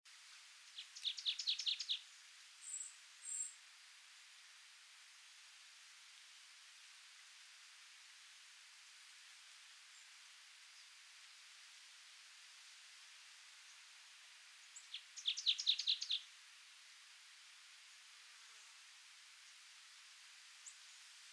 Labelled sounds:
Canyon Towhee (Melozone fusca)
- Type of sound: song
- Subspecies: mesoleuca
- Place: Portal, Arizona, United States
- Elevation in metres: 1400
- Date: 2011-09-09 11:26
- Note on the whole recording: a rather harsh sounding song; subsong?; div cut 1st